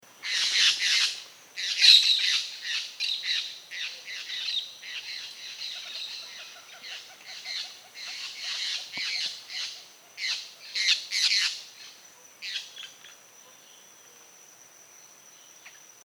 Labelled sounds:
Plain Parakeet (Brotogeris tirica)
- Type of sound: flight call
- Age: adult, uncertain
- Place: Reserva Ecológica dos Petroleiros, Tinguá, Nova Iguaçu, RJ, Brazil
- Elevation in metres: 80
- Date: 2013-06-30 11:30